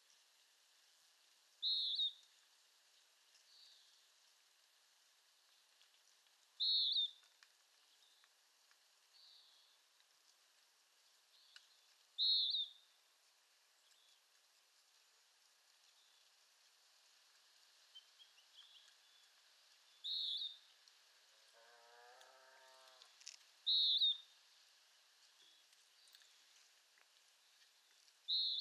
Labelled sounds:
Western Wood Pewee (Contopus sordidulus)
- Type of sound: call